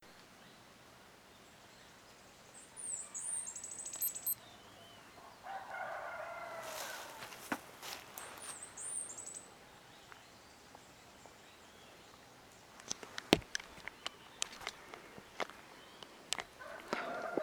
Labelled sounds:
Chestnut-capped Brushfinch (Arremon brunneinucha)
- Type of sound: song
- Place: Mirador Cerro Verde, Santa Elena, Colombia
- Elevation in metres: 2600
- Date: 2017-10-10 06:00